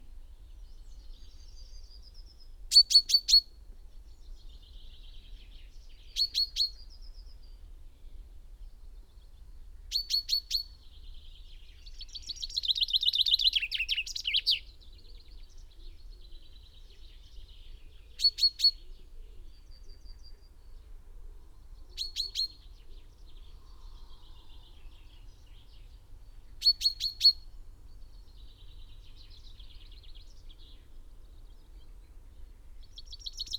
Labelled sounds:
Common Chaffinch (Fringilla coelebs)
- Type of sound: call, song
- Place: Ryedale District (near Helperthorpe), North Yorkshire, England, United Kingdom
- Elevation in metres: 80
- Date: 2014-03-03 07:36